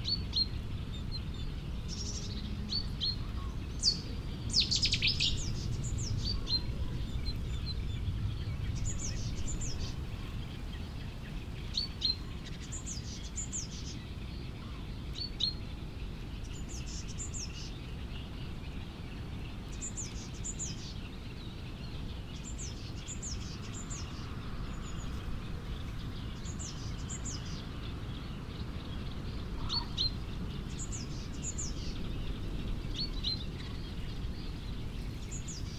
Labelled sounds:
Cetti's Warbler (Cettia cetti)
- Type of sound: song